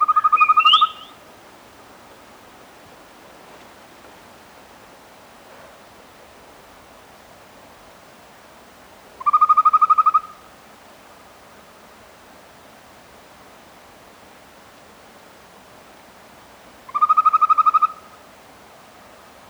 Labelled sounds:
Slender-billed Scimitar Babbler (Pomatorhinus superciliaris)